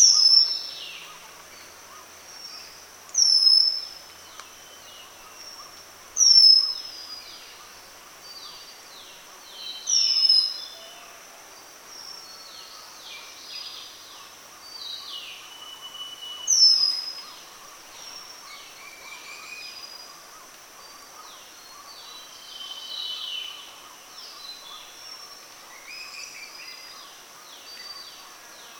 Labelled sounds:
White-crowned Forktail (Enicurus leschenaulti)
- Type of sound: call